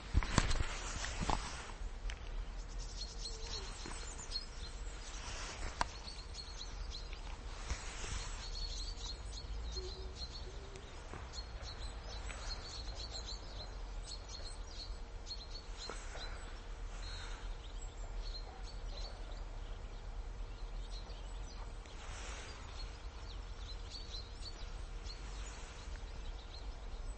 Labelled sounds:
Common Chaffinch (Fringilla coelebs)
- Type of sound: song
- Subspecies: coelebs
- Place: Gmina Kęty (near Kęty), Powiat oświęcimski, Małopolskie, Poland
- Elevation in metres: 280
- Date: 2021-12-29 11:45
- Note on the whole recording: in a big group of goldfinches